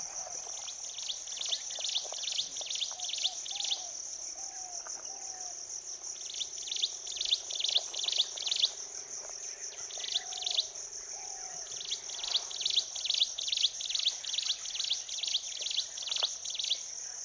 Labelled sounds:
Jungle Prinia (Prinia sylvatica)
- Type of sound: call
- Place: Chinnar; Idukki, Kerala, India
- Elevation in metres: 500
- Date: 2015-09-20 07:00
- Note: the call was heard from about 5 feet high; warbler type call; is it jungle prinia?